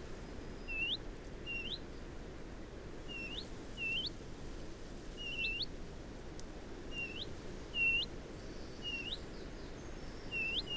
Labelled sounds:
Willow Warbler (Phylloscopus trochilus)
- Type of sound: call